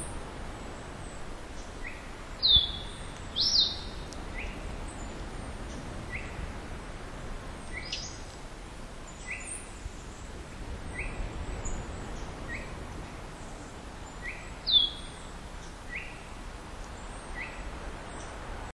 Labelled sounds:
Sooty Fox Sparrow (Passerella unalaschcensis)
- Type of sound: song